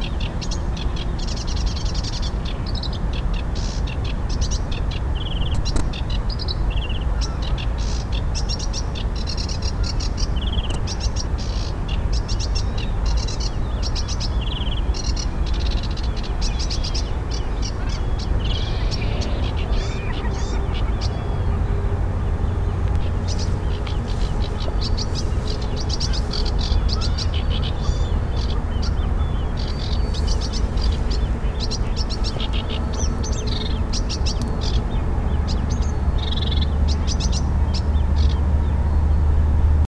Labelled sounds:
Sedge Warbler (Acrocephalus schoenobaenus)
- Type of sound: song